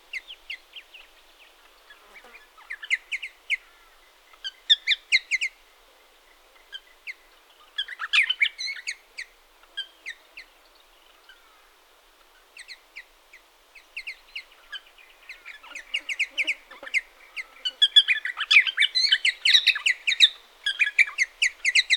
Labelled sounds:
Australian Ringneck (Barnardius zonarius)
- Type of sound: call